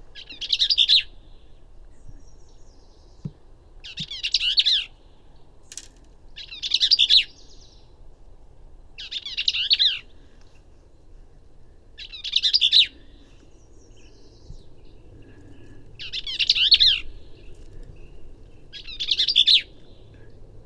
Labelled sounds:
Bell's Vireo (Vireo bellii)